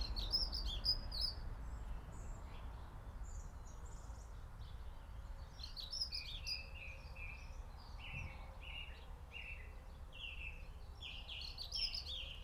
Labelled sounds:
Dunnock (Prunella modularis)
- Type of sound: song